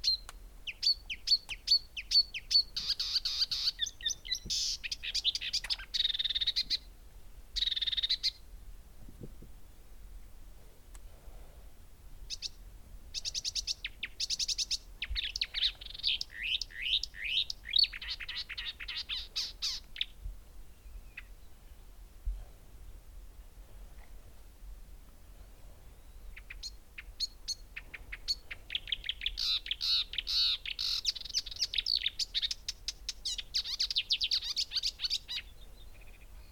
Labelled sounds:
Marsh Warbler (Acrocephalus palustris)
- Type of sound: song